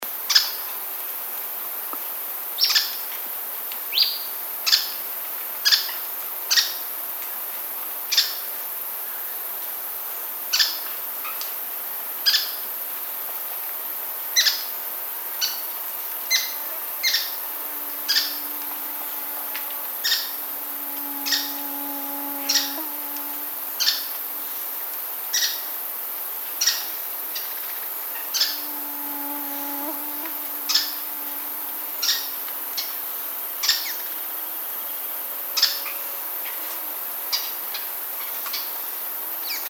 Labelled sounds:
Oustalet's Tyrannulet (Phylloscartes oustaleti)
- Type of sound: call
- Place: Boraceia Biological Station, SP state, Brazil
- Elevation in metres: 950
- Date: 2000-04-05 09:35